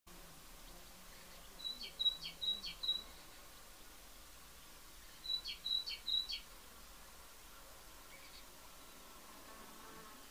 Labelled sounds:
Great Tit (Parus major)
- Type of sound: song
- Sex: male
- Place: la lantejuela, sevilla, andalucía, Spain
- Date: 2016-03-17
- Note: En una higuera que crece dentro de un cortijo semiderrumbado. El edificio se encuentra en un mosaico de olivar, barbecho y cultivo de cereal